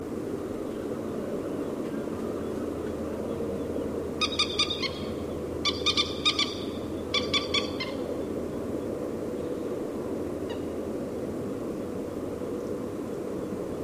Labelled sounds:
Common Moorhen (Gallinula chloropus)
- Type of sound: call, nocturnal flight call
- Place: Driel, Overbetuwe, Gelderland, Netherlands
- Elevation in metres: 10
- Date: 2018-04-14 03:15